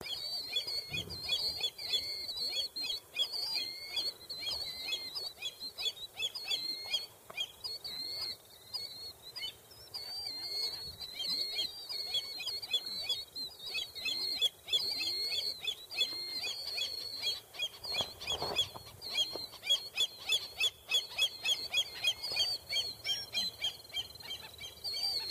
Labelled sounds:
American Avocet (Recurvirostra americana)
- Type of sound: alarm call
- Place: Sitio Ramsar Río San Pedro-Meoqui, Meoqui Municipality, Chihuahua, Mexico
- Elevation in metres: 1100
- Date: 2012-05-26 09:30
- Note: We just pass next to a well know breeding zone and all the birds begin to make alarm calls